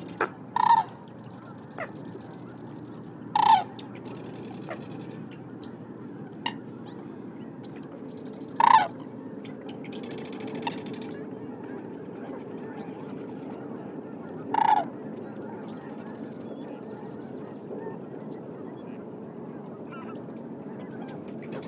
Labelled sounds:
Sandhill Crane (Antigone canadensis)